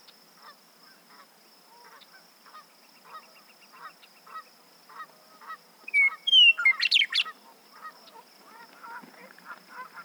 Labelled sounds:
Western Meadowlark (Sturnella neglecta)
- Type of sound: song